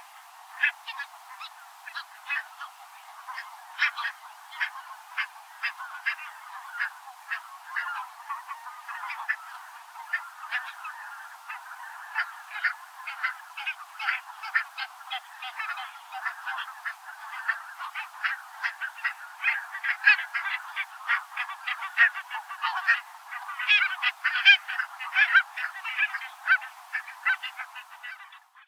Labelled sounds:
Barnacle Goose (Branta leucopsis)
- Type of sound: call